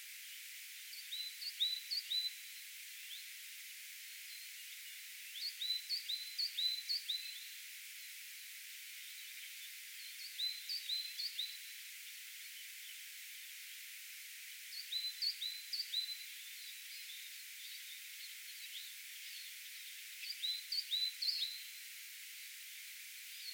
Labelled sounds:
Coal Tit (Periparus ater)
- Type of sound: song